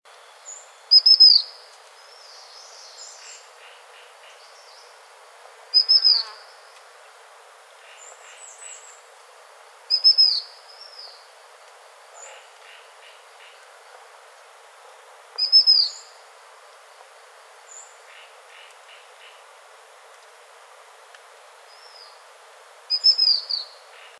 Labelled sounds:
Indochinese Fulvetta (Fulvetta danisi)
- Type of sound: song?
- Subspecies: bidoupensis
- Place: Ngoc Linh Nature Reserve, Đắk Glei District, Kon Tum, Vietnam
- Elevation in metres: 1900
- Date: 2023-03-10 14:00